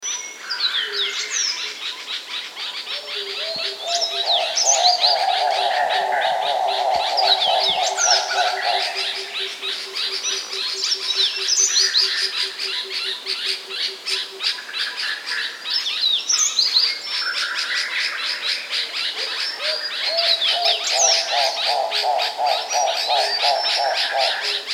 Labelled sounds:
Livingstone's Turaco (Tauraco livingstonii)
- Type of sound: song
- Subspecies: livingstonii
- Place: Tea Estate NW of Thyolo, Southern Region, Malawi
- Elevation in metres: 1100
- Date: 2015-12-09 13:38